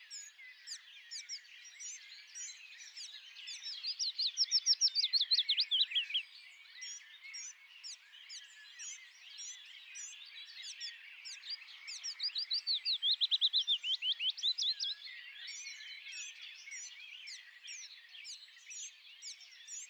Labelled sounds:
Willow Warbler (Phylloscopus trochilus)
- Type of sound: song